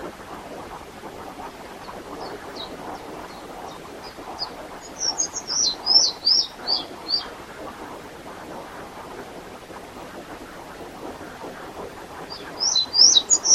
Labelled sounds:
Semicollared Flycatcher (Ficedula semitorquata)
- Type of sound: song